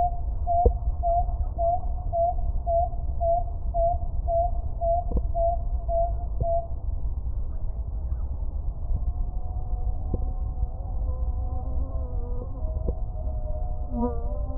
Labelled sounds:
Miombo Pied Barbet (Tricholaema frontata)
- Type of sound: song